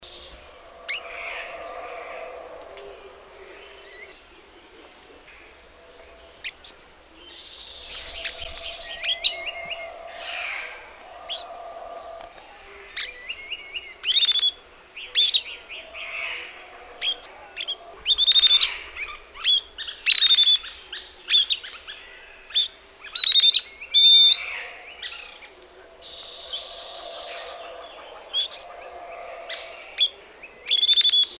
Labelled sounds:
Northern Beardless Tyrannulet (Camptostoma imberbe)
- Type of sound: call, song
- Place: Tikal National Park, old airstrip, Peten, Guatemala
- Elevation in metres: 240
- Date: 2013-03-11 07:00
- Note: Two birds in low secondary scrub along the edge of the old airstrip. They were chasing each other around when I made this